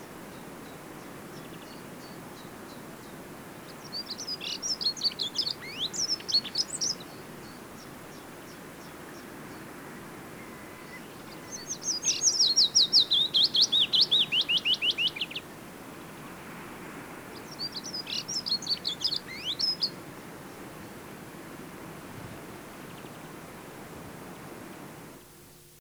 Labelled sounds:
Willow Warbler (Phylloscopus trochilus)
- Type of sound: song